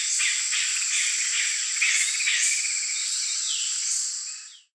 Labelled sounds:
Plum-throated Cotinga (Cotinga maynana)
- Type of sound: wing whirr
- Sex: male
- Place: Reserva Natural Palmarí, Rio Javarí, AM, Brazil
- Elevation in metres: 80
- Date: 2018-10-16 10:30